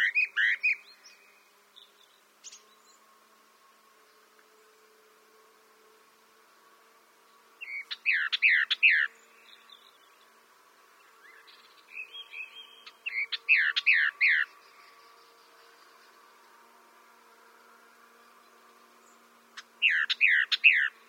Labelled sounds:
Western Orphean Warbler (Curruca hortensis)
- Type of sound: song